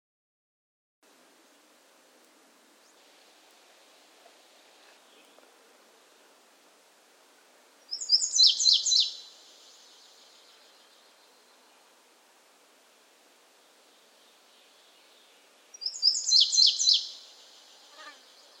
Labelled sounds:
Indigo Bunting (Passerina cyanea)
- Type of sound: song
- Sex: male
- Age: adult
- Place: Watts Flats WMA, Chautauqua County, New York, United States
- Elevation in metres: 440
- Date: 2002-06-17 07:30
- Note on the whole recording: Edge of Young Mixed Deciduous Forest. Light Noise Reduction Used, Normalized to -3Db, High pass Filter used @ 250 hZ